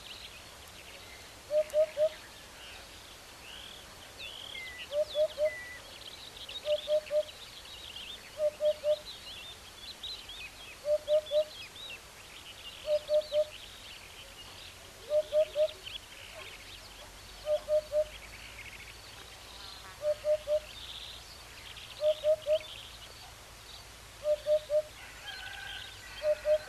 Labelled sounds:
Eurasian Hoopoe (Upupa epops)
- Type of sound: song